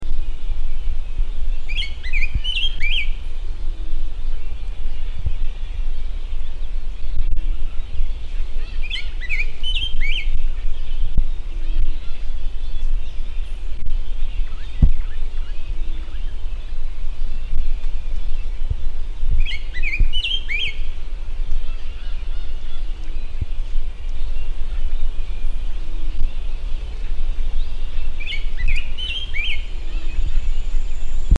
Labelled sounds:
Black-backed Grosbeak (Pheucticus aureoventris)
- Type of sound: song
- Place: Calilegua NP, Jujuy, Argentina
- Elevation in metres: 1700
- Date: 2004-11-19 10:30
- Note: Male singing with female nearby